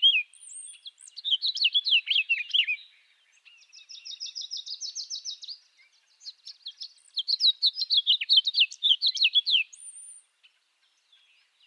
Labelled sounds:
House Finch (Haemorhous mexicanus)